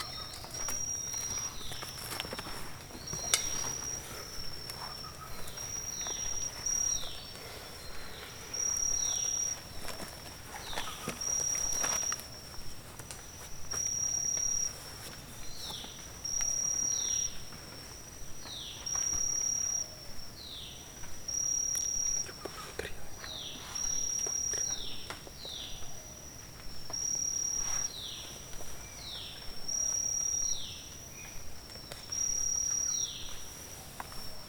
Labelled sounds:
Orange-breasted Trogon (Harpactes oreskios)
- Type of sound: song
- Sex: male
- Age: adult
- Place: first point count, Teak plantation, Vientiane Prefecture, Laos
- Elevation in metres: 200
- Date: 2018-11-10 07:00
- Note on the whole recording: Male heard on forest edge in old secondary forest surrounding the Teak plantation from canopy?. Recording distance was 25 meters